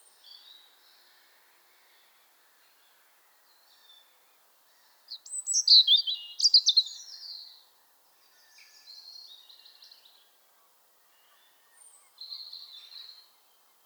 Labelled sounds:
European Robin (Erithacus rubecula)
- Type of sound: song